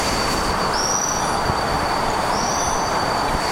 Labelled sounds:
Bornean Whistling Thrush (Myophonus borneensis)
- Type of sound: song
- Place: Silau Silau trail, Mount Kinabalu, Sabah, Borneo, Malaysia
- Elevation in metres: 1600
- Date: 2012-11-14 09:10